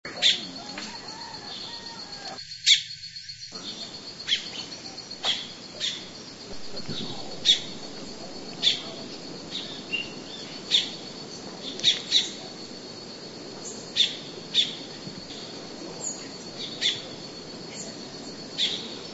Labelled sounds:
Lemon-rumped Tanager (Ramphocelus icteronotus)
- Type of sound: call
- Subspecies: icteronotus
- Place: La Delicia, near La Troncal, Canar, Ecuador
- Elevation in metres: 600
- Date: 1996-07-22